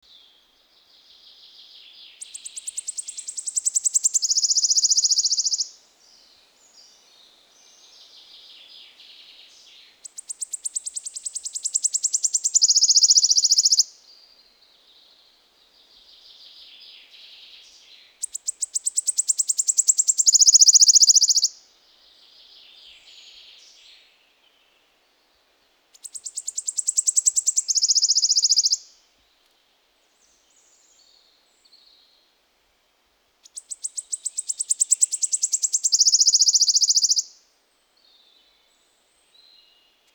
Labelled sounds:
Wood Warbler (Phylloscopus sibilatrix)
- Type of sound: song
- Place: Voulaines-les-Templiers, Côte-d'Or, Burgandy, France
- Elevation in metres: 280
- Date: 1993-05-30 09:00